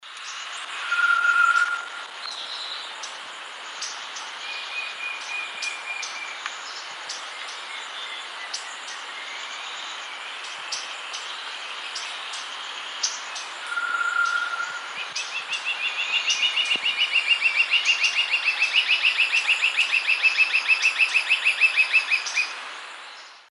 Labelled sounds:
Solitary Tinamou (Tinamus solitarius)
- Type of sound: song
- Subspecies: solitarius
- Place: Boraceia Biological Station, SP state, Brazil
- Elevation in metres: 825
- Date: 1994-10-16 07:30
- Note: Montane forest. Song B, the 'chororocada', is heard at the height of the breeding season